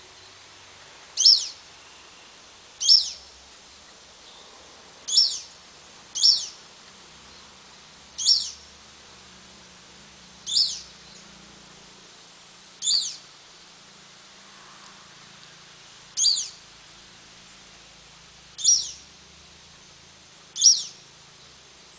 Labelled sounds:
Social Flycatcher (Myiozetetes similis)
- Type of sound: call
- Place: Vidal Ramos, Santa Catarina, Brazil
- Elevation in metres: 400
- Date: 2012-04-17 13:03